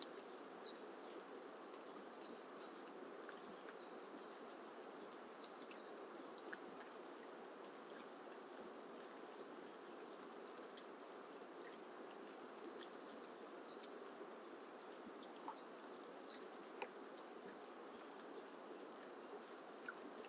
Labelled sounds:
Eurasian Blackcap (Sylvia atricapilla)
- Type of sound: song